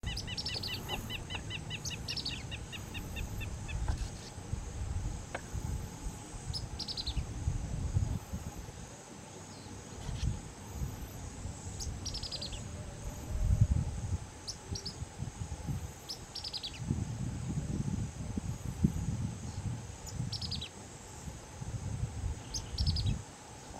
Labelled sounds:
River Tyrannulet (Serpophaga hypoleuca)
- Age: adult
- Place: Playas del Rio Guaviare, Vereda Buena Vista, San José del Guaviare, Guaviare, Colombia
- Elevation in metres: 170
- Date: 2019-11-17 17:00
- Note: Se observo 1 individuo en un arbustal sobre un banco de arena en el rio Guaviare, respondio al canto del buho Glaucidium brasilianum y a pishing, se logro fotografiar